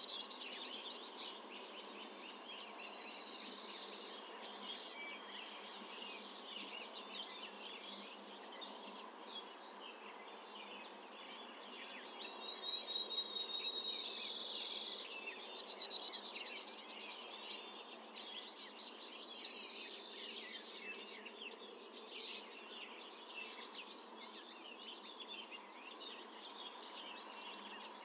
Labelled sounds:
Prairie Warbler (Setophaga discolor)
- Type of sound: song